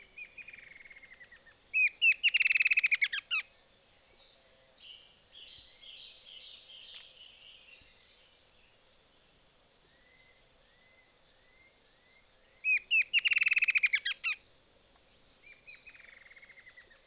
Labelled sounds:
Rufous-margined Antwren (Herpsilochmus rufimarginatus)
- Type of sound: song
- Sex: male
- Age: adult
- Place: Poções, State of Bahia, Brazil
- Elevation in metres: 950
- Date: 2023-03-03 8:50